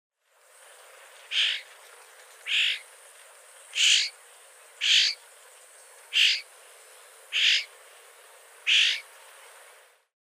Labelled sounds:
Florida Scrub Jay (Aphelocoma coerulescens)
- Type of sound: call
- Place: Scrub Ridge Trail, Merritt Island NWR, Brevard County, Florida, United States
- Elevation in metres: 0
- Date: 2013-07-16 09:48